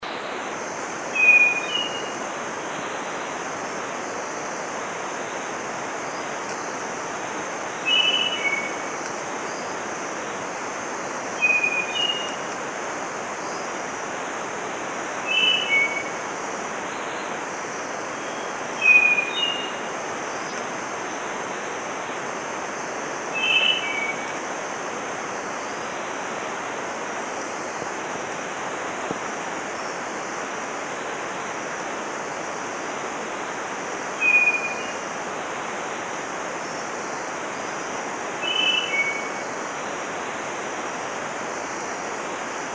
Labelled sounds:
Slaty-backed Nightingale-Thrush (Catharus fuscater)
- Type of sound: song
- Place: Sucumbíos: Chandiquia, Sinangué, Lumbaqui, Gonzalo Pizarro, Ecuador
- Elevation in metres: 925
- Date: 1993-09-16